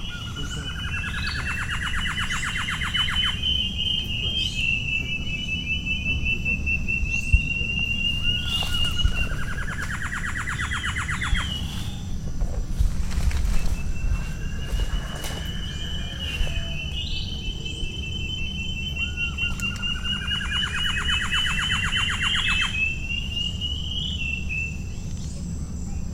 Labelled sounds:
Common Paradise Kingfisher (Tanysiptera galatea)